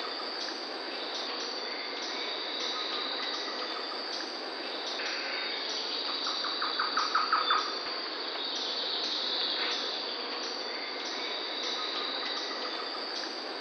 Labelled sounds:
Orange-breasted Trogon (Harpactes oreskios)
- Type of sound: song